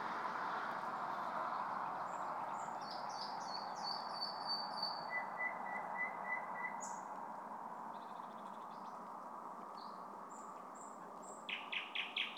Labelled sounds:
Common Nightingale (Luscinia megarhynchos)
- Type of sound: song